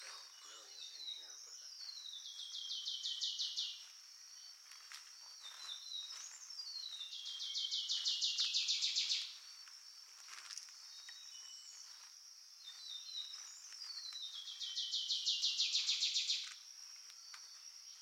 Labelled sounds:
Buff-rumped Warbler (Myiothlypis fulvicauda)
- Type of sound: song
- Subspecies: semicervina
- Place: San Miguel de los Bancos (near Los Bancos), Los Bancos Canton, Pichincha, Ecuador
- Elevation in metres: 1200
- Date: 2023-09-18 17:30